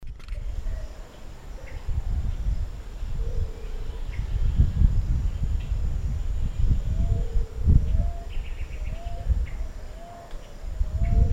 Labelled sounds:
Common Ground Dove (Columbina passerina)
- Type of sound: song
- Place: Mangroves east of Milton Bight, José Santos Guardiola, Bay Islands (Roatán), Honduras
- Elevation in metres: 10
- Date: 2014-06-11 05:30